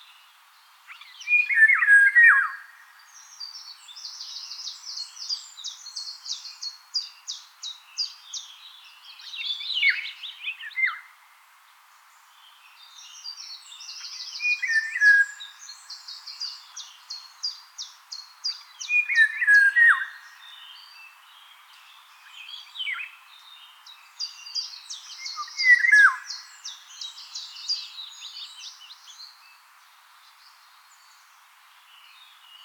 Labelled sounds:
Eurasian Golden Oriole (Oriolus oriolus)
- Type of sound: song